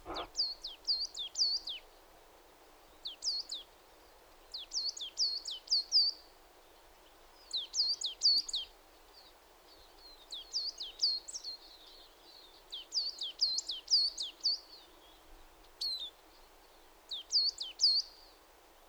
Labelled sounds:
Coal Tit (Periparus ater)
- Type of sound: song